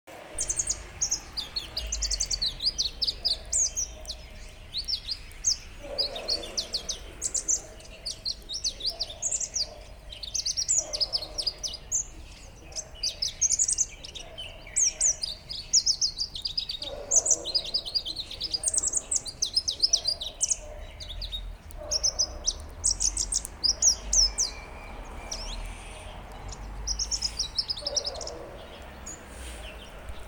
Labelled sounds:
Pallas's Leaf Warbler (Phylloscopus proregulus)
- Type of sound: song
- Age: adult
- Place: Shanghai, Shanghai, China
- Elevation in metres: 0
- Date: 2022-03-27 08:54
- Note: a meter away